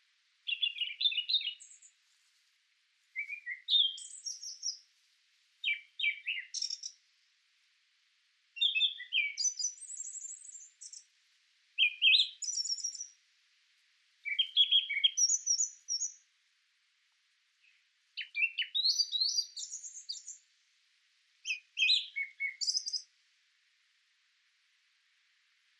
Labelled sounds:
Japanese Thrush (Turdus cardis)
- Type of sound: song